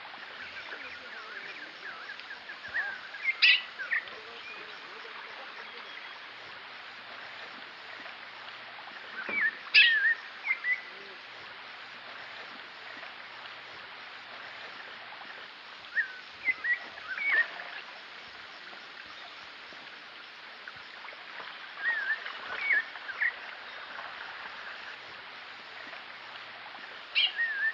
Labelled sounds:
Pale-breasted Thrush (Turdus leucomelas)
- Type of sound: song